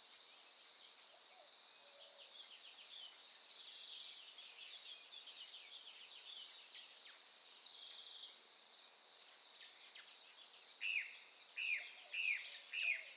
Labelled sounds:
Sulphur-bellied Flycatcher (Myiodynastes luteiventris)